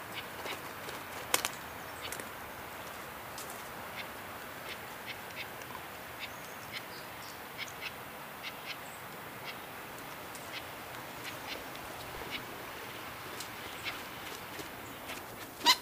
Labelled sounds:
Gila Woodpecker (Melanerpes uropygialis)
- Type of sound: call